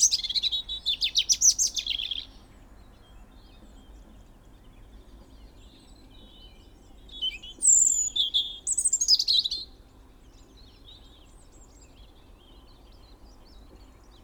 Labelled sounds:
European Robin (Erithacus rubecula)
- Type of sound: song